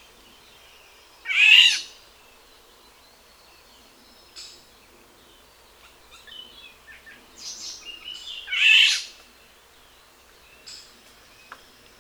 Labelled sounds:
Eurasian Golden Oriole (Oriolus oriolus)